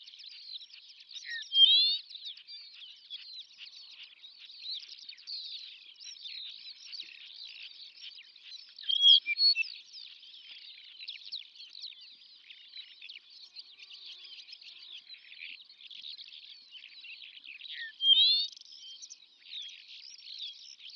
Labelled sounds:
Dupont's Lark (Chersophilus duponti)
- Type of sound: song
- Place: Campo de Belchite (near Codo), Zaragoza, Aragon, Spain
- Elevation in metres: 260
- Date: 2022-05-19 06:00